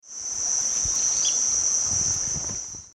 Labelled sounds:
Blue-headed Bee-eater (Merops muelleri)
- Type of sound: call
- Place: Yala River trail, Kakamega Forest, Kenya
- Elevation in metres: 1500
- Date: 2012-02-29 09:30
- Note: A short, rapid trill followed by a sharp note